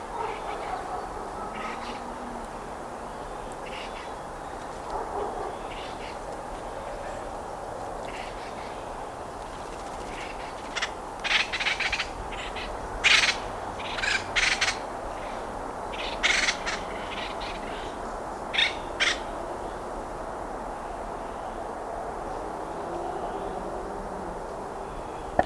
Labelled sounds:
Acorn Woodpecker (Melanerpes formicivorus)
- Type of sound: call